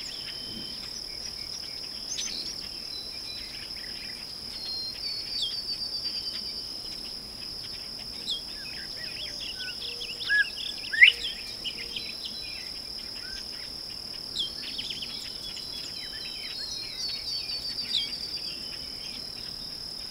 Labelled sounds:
Northern Bobwhite (Colinus virginianus)
- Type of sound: song